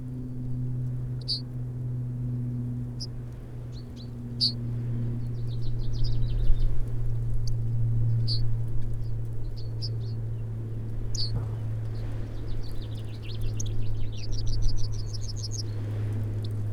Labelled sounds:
Yellowhammer (Emberiza citrinella)